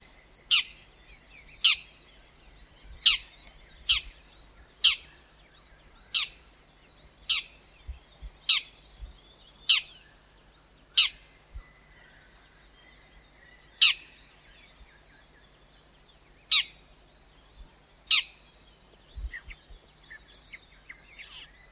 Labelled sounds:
Grey-backed Shrike (Lanius tephronotus)
- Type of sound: call
- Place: Qinghai; Nanqian Forest, China
- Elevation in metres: 3600
- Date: 2005-06-12
- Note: Previously published on AVoCet as AV4228. Certainty: seen. ID determined by: 100%. GPS: Threatened Birds of Asia. Habitat: calling from exposed perch